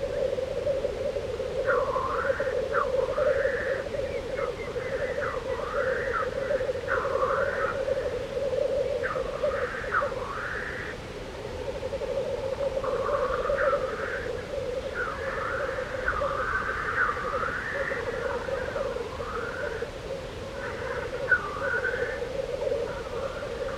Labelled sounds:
Black Grouse (Lyrurus tetrix)
- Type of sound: song